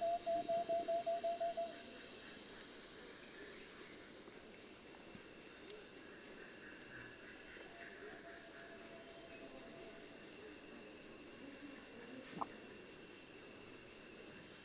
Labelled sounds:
Yellow-spotted Barbet (Buccanodon duchaillui)
- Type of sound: song